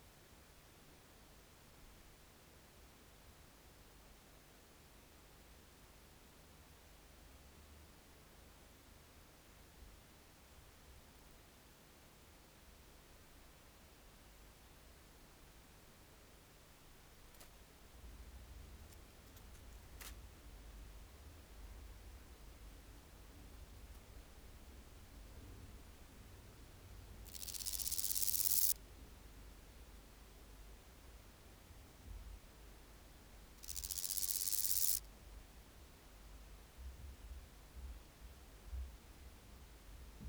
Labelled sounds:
Omocestus raymondi
- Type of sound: calling song